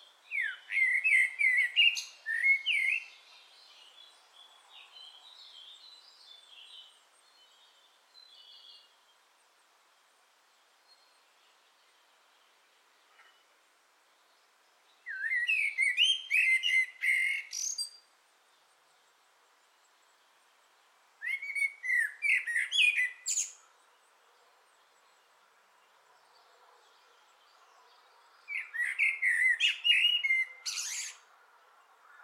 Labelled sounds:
Common Blackbird (Turdus merula)
- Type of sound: song